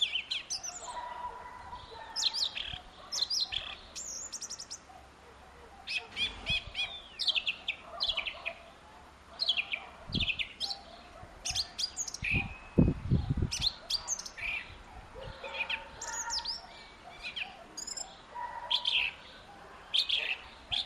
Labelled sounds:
Song Thrush (Turdus philomelos)
- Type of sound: song